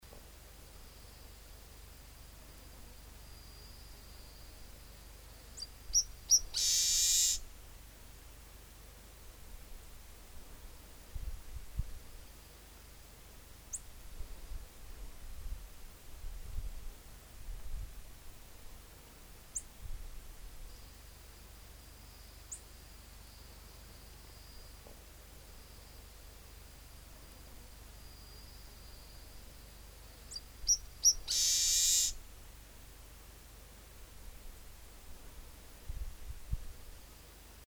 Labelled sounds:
Red-breasted Blackbird (Leistes militaris)
- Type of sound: song
- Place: Laguna del Guio, Morelia, Caquetá, Colombia
- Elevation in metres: 260
- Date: 2021-03-14 09:00